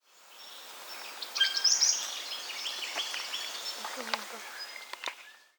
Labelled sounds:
Dark Newtonia (Newtonia amphichroa)
- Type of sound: song
- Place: Antsakoabe, Antsiranana Rural, Antsiranana, Madagascar
- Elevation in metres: 1100
- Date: 2012-11-30 10:30